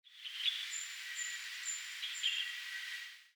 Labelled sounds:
Speckled Piculet (Picumnus innominatus)
- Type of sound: song
- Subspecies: malayorum
- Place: Heilongtan Park, Lijiang, Yunnan, China
- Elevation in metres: 2400
- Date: 2021-07-12 08:00